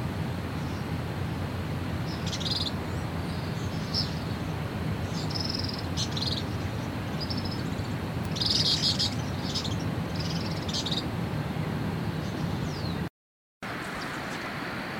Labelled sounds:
Coopmans's Elaenia (Elaenia brachyptera)
- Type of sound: call